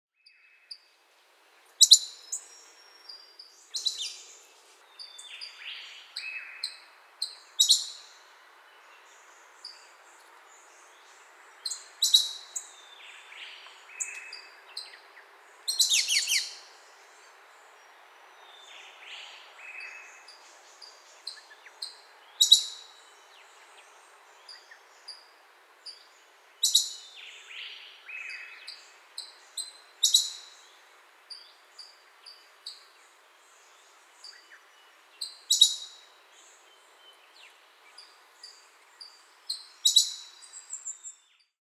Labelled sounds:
Crescent Honeyeater (Phylidonyris pyrrhopterus)
- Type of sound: call, song
- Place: Lune River, Huon Valley Council, Tasmania, Australia
- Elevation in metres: 50
- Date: 2020-11-18 08:00